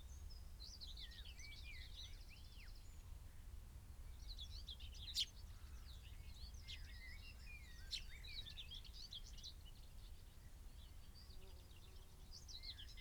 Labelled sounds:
Common Whitethroat (Curruca communis)
- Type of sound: song